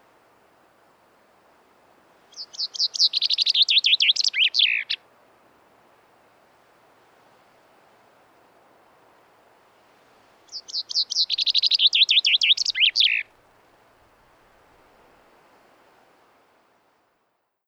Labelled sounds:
Common Chaffinch (Fringilla coelebs)
- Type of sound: song